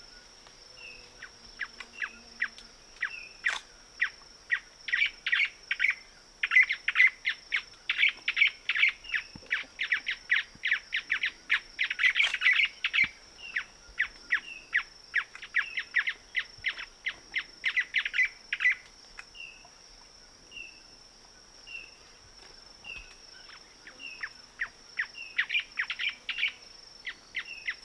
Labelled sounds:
Southern White-fringed Antwren (Formicivora grisea)
- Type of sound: call
- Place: South of Palermo, Bolivia
- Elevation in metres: 190
- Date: 2021-05-13 07:11